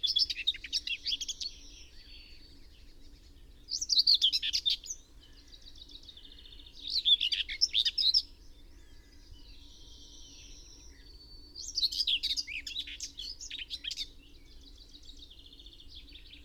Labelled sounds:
Common Whitethroat (Curruca communis)
- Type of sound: song